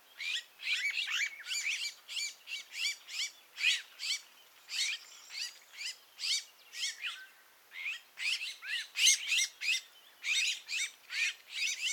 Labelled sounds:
Iberian Magpie (Cyanopica cooki)